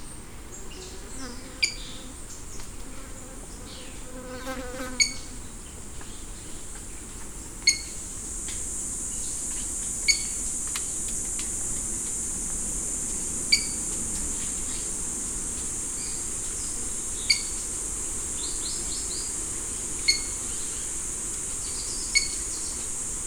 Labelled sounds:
White-bellied Tody-Tyrant (Hemitriccus griseipectus)
- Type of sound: call